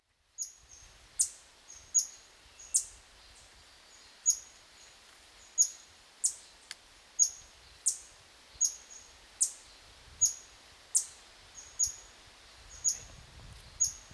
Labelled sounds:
Violet Sabrewing (Campylopterus hemileucurus)
- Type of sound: song
- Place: Selvatura, Monteverde, Provincia de Guanacaste, Costa Rica
- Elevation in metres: 1600
- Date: 2019-02-15 13:29